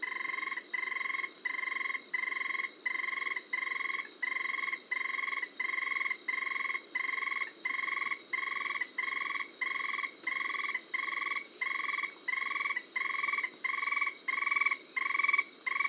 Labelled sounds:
Tatama Tapaculo (Scytalopus alvarezlopezi)
- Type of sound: song
- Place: Las Tangaras, Choco, Colombia
- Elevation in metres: 1700
- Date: 2017-01-10 08:30